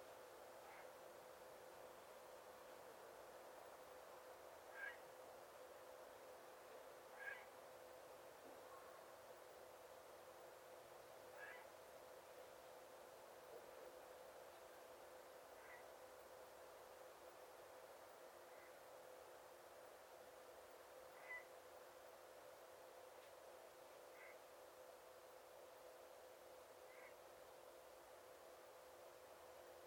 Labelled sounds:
Grey Heron (Ardea cinerea)